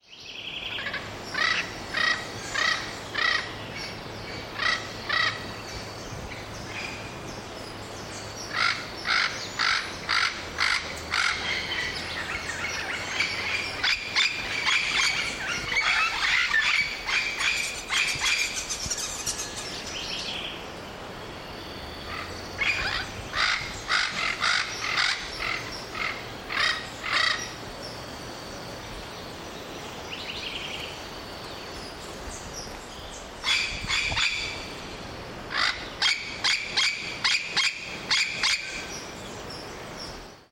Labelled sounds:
Orange-winged Amazon (Amazona amazonica)
- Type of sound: call
- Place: Altamira, Barinas, Venezuela
- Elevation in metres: 120
- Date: 2010-05-01 00:00